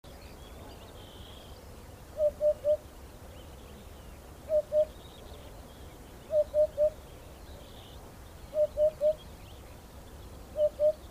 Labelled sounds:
Eurasian Hoopoe (Upupa epops)
- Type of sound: song
- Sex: male
- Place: la lantejuela, sevilla, andalucía, Spain
- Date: 2016-05-20
- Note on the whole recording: Parte 3 de 3. Un macho cantando sin parar posado en un árbol. Los cortes se han realizado para evitar un excesivo peso de los audios que impida su subida, pero la canción se prolongó de continuo. Grabación realizada al pie de un árbol rodeado de un mosaico de olivares, campos de cereal y tierras valdías con un cortijo avandonado cerca